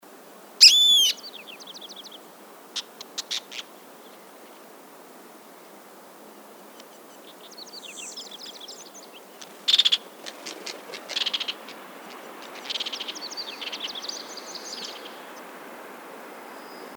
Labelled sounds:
Striated Earthcreeper (Geocerthia serrana)
- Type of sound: call
- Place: Runatullo, Junín, Peru
- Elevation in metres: 3850
- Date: 2008-05-03 06:54
- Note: Calls from a pair - they fly away calling at 10.2 s